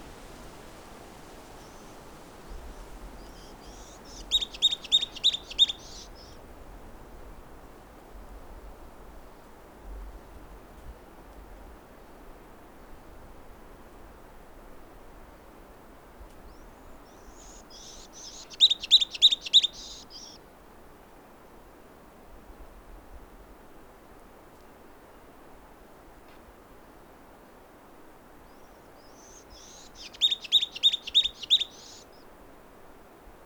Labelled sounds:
Des Murs's Wiretail (Sylviorthorhynchus desmurii)
- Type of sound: song
- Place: Curacautín, Malleco, Araucanía, Chile
- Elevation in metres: 900
- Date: 2019-11-27 17:00
- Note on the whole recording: the bird sang in dense thicket